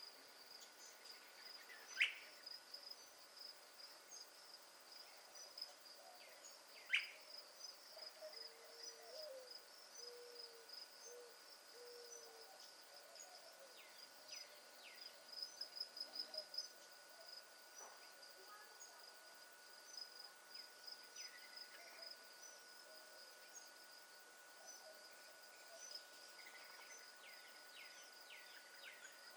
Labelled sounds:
Brown-crested Flycatcher (Myiarchus tyrannulus)
- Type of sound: call